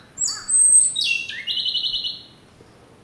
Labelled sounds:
Okinawa Robin (Larvivora namiyei)
- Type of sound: song
- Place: Yambaru National Park, Okinawa, Japan
- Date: 2019-12-17 08:25
- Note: Same bird as the other recordings from this site a few minutes apart. Song